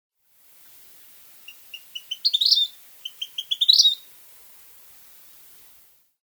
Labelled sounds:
Vermilion Flycatcher (Pyrocephalus obscurus)
- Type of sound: song
- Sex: male
- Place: Cattle Call Park, Brawley, Imperial County, California, United States
- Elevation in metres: -50
- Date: 2021-04-19 10:42